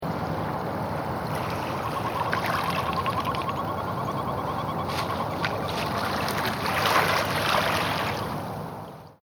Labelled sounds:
Surf Scoter (Melanitta perspicillata)
- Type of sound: feet pattering, wing sound
- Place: Richmond, Contra Costa County, California, United States
- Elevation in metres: 0
- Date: 2020-01-03 10:30
- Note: One bird taking flight. Background roar from I-80 freeway. Edited in Audacity to remove high pitch sound of machinery, and HFP